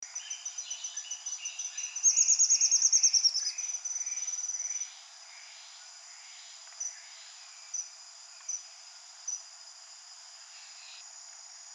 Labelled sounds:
Rio Madeira Stipplethroat (Epinecrophylla amazonica)
- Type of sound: song
- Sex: male
- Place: Machadinho d'Oeste, Rondônia, Brazil
- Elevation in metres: 120
- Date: 2014-01-26 09:30